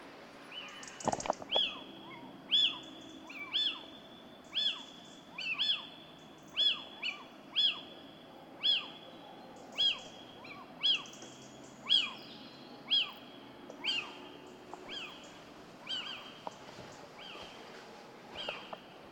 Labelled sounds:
Little Owl (Athene noctua)
- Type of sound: call
- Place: Dornelas (near O Cotiño), Pontevedra, Galicia, Spain
- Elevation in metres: 160
- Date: 2022-10-30 21:00